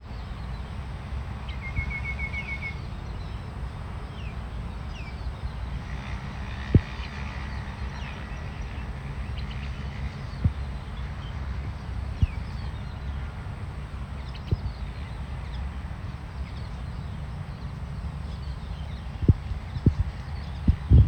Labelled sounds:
Rufous-capped Babbler (Cyanoderma ruficeps)
- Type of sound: song
- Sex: male
- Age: adult
- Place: Banqiao District (near Taipei), New Taipei City, Taiwan
- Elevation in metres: 0
- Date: 2023-03-24 08:53